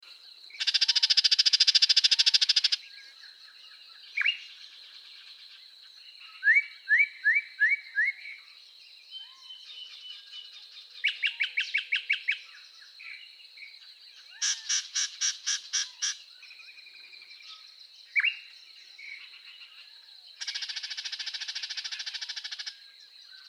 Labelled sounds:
Yellow-breasted Chat (Icteria virens)
- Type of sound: dawn song
- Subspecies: auricollis
- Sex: male
- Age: adult
- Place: Leslie Canyon National Wildlife Refuge, Cochise County, Arizona, United States
- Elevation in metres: 1400
- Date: 2022-06-11 04:40
- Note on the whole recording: from inside a clump of ash trees; one of a packed group of 4+ singing at dawn; dawn song similar to day song, but seem to be shorter spaces between song phrases; second of four recorded here on this morning